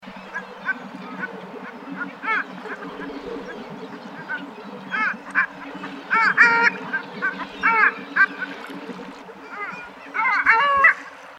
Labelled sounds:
Long-tailed Duck (Clangula hyemalis)
- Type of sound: call, song
- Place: Hel, Pomorskie Voivodeship, Poland
- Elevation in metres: 0
- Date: 2014-02-27 12:00
- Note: Birds swimming in the harbour